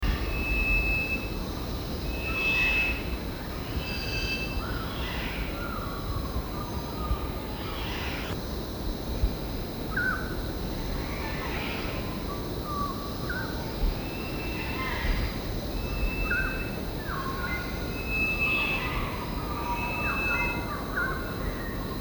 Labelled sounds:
Spot-winged Monarch (Symposiachrus guttula)
- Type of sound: song
- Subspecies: guttula
- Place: D'Entrecasteaux Archipelago, Fergusson, Nade, Papua New Guinea
- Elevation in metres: 20